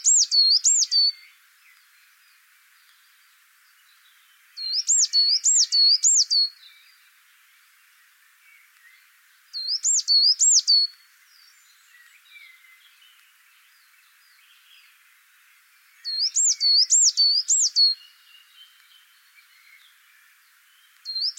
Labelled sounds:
Coal Tit (Periparus ater)
- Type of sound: song